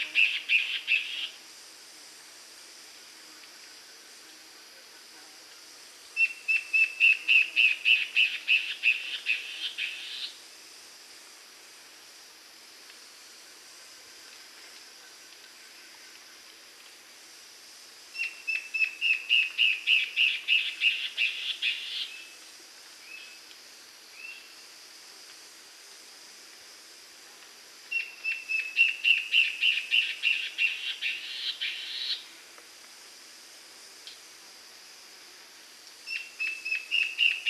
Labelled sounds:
Yellow-breasted Warbling Antbird (Hypocnemis subflava)